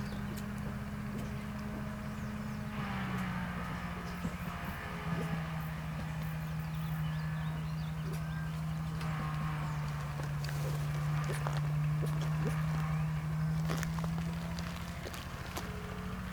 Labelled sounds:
Black Vulture (Coragyps atratus)
- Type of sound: grunts, wing beats
- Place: Laguna Villa Royal, Caserío La Paz, Honduras
- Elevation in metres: 1000
- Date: 2016-07-20 09:30